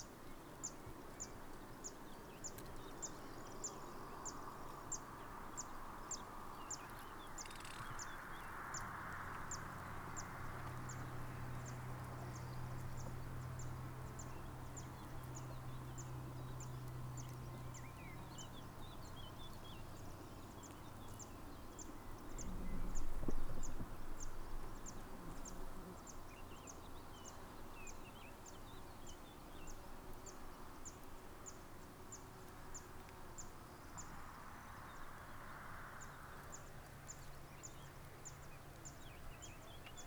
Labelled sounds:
Apulian Stone Grasshopper (Prionotropis appula)
- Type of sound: calling song
- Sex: male
- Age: adult
- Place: Basilicata, Lago di Acerenza;, loc 1, Italy
- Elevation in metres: 1
- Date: 2010-06-12 12:02